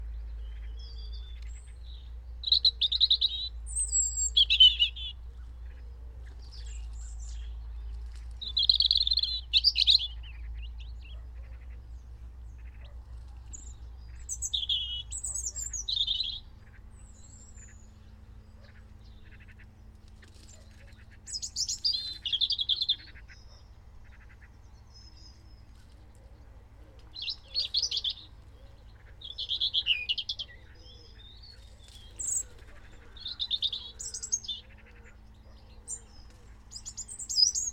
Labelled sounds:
European Robin (Erithacus rubecula)
- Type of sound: imitation, song
- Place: Ballymoney, Wexford, County Wexford, Ireland
- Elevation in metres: 40
- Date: 2022-08-25 09:00
- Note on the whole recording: Mimicry of dunlin